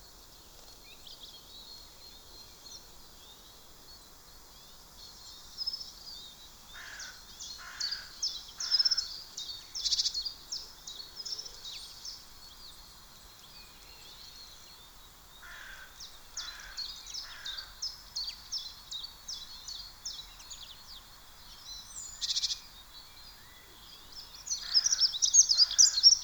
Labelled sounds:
Dunnock (Prunella modularis)